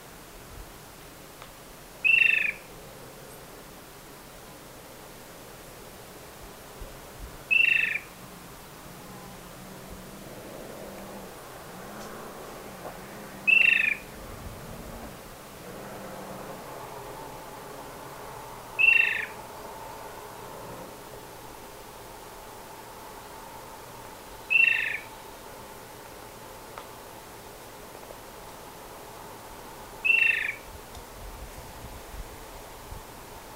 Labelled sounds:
Perija Antpitta (Grallaria saltuensis)
- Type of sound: call